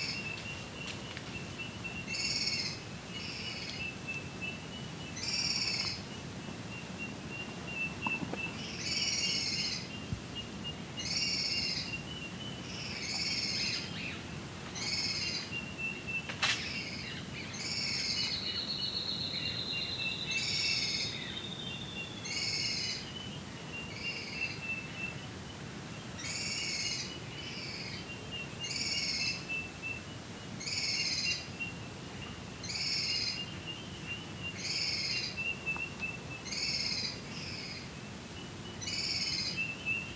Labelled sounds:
Brown-rumped Tapaculo (Scytalopus latebricola)
- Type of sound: call